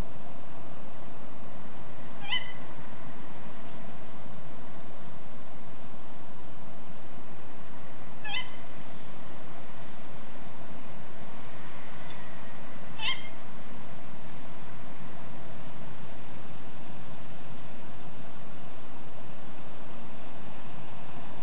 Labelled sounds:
Tawny Owl (Strix aluco)